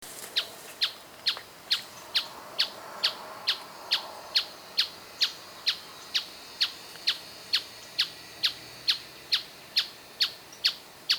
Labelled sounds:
Rock Tapaculo (Scytalopus petrophilus)
- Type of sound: song
- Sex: male
- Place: Lavras, Minas Gerais, Brazil
- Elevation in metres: 1100
- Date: 2013-03-29 10:00